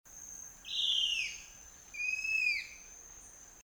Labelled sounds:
Spotted Woodcreeper (Xiphorhynchus erythropygius)
- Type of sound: call
- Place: Altos del Torreón, Altos de Cerro Azul, Panama
- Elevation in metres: 800
- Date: 2011-08-27